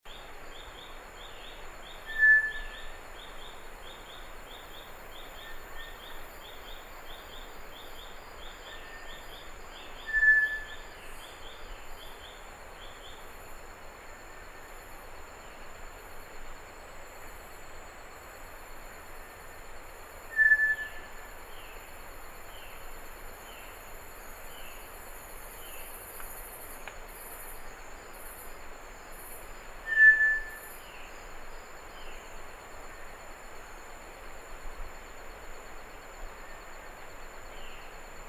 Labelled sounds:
Cinereous Tinamou (Crypturellus cinereus)
- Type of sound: song
- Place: Orito, Orito, Putumayo, Colombia
- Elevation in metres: 500
- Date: 2008-04-30 17:00